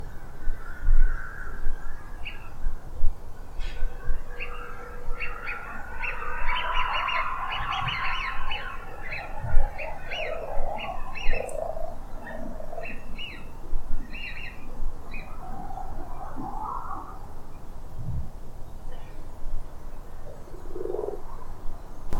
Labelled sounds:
Eurasian Wigeon (Mareca penelope)
- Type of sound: nocturnal flight call
- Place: Great Britain (near Cropwell Bishop), Nottinghamshire, England, United Kingdom
- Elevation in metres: 40
- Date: 2021-03-23 01:00